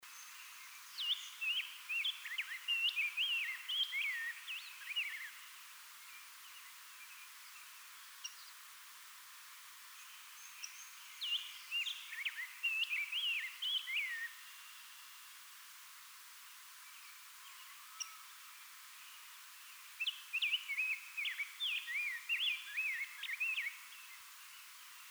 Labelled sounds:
Rose-breasted Grosbeak (Pheucticus ludovicianus)
- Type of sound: song
- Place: Bald Mountain Park, South RA, Oakland County, MI, United States
- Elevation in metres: 280
- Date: 2016-05-05 12:30